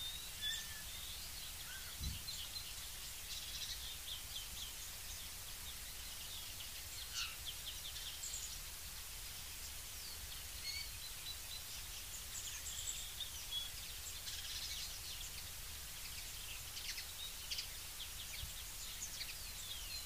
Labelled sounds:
Common Linnet (Linaria cannabina)